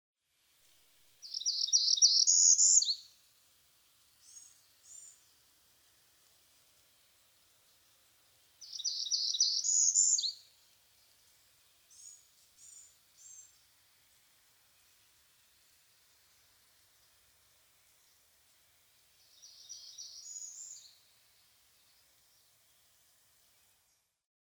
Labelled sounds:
Northern Parula (Setophaga americana)
- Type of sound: song
- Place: Oak Hammock Trail, Merritt Island NWR, Brevard County, Florida, United States
- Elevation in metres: 0
- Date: 2014-03-31 09:11